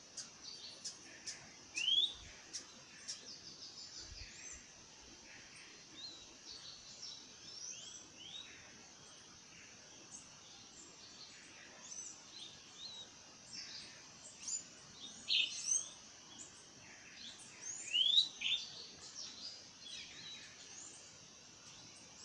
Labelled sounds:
Thick-billed Euphonia (Euphonia laniirostris)